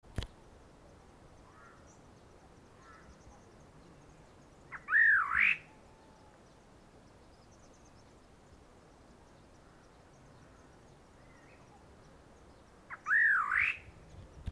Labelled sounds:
Great Parrotbill (Conostoma aemodium)
- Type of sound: call
- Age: adult
- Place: Senchal Forest, Darjeeling, West Bengal, India
- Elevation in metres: 2500
- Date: 2022-09-11 09:00